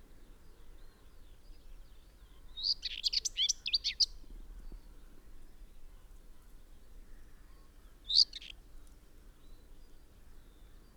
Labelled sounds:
Common Whitethroat (Curruca communis)
- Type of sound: song
- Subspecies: communis
- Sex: male
- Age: adult
- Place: Ryedale District (near West Lutton), North Yorkshire, England, United Kingdom
- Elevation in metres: 80
- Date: 2022-05-08 08:38